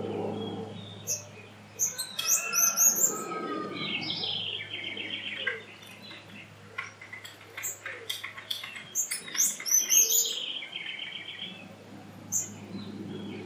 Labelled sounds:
Crowned Slaty Flycatcher (Griseotyrannus aurantioatrocristatus)
- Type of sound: song